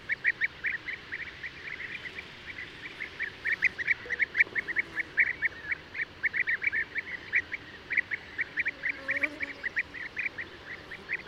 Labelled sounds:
European Bee-eater (Merops apiaster)
- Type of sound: song